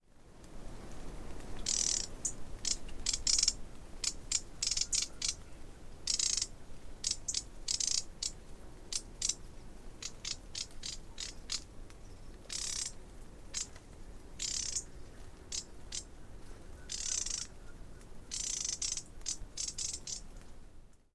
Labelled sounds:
Sedge Warbler (Acrocephalus schoenobaenus)
- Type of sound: call
- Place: Near Roonagh Pier, County Mayo, Ireland
- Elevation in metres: 10
- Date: 2016-08-01 20:00
- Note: After just recording a different adult Sedge Warbler minutes earlier (XC332873), this was a case of deja vu. Details entered for the first recording apply equally to this one. However, the precise nature of the calling, although similar, is not identical